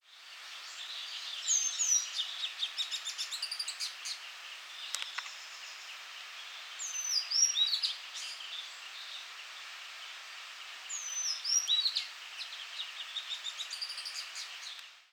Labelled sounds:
Madagascar Magpie-Robin (Copsychus albospecularis)
- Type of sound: song
- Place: Antsakoabe, Antsiranana Rural, Antsiranana, Madagascar
- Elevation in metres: 1100
- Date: 2012-11-30 14:00